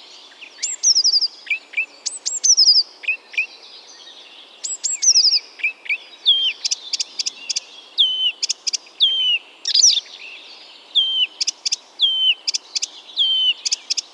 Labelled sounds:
Blyth's Reed Warbler (Acrocephalus dumetorum)
- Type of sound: song